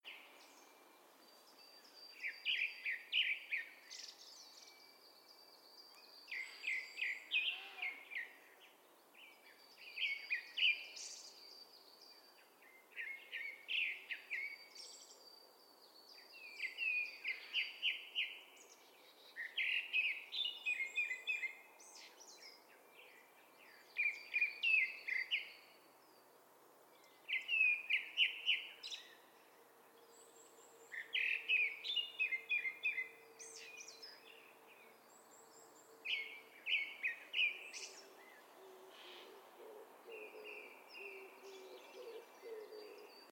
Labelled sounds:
Grey-backed Thrush (Turdus hortulorum)
- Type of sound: song
- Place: Chilgok-gun, Gyeongsangbuk-do, South Korea
- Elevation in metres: 340
- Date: 2017-04-16 07:00